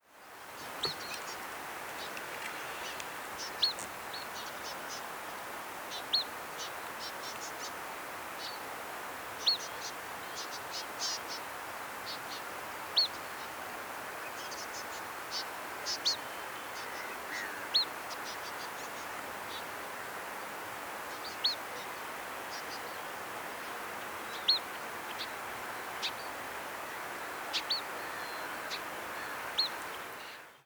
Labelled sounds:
Vermilion Flycatcher (Pyrocephalus obscurus)
- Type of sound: call
- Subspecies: obscurus
- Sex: female
- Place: Lima, Lima, Lima, Peru
- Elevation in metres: 0
- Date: 2015-03-01 12:00
- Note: Sennheiser ME66 +FEL 3.5 MX + Sony M10; high-pass filter (2500Hz, 6dB)